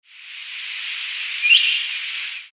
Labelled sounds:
Andean Tinamou (Nothoprocta pentlandii)
- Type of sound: song
- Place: Bajo de Veliz, San Luis, Argentina
- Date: 2007-05-02